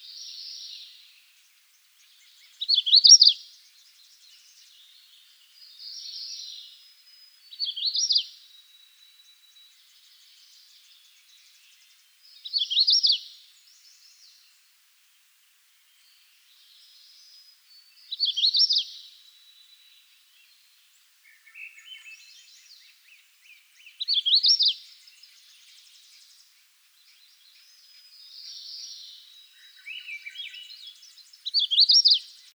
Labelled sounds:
Magnolia Warbler (Setophaga magnolia)
- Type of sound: song